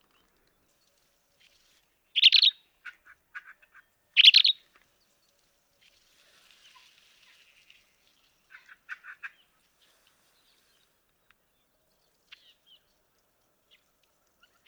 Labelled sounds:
Brown-tailed Rock Chat (Oenanthe scotocerca)
- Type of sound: song